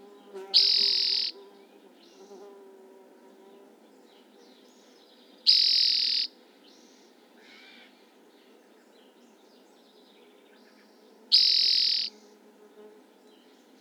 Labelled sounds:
Spotted Towhee (Pipilo maculatus)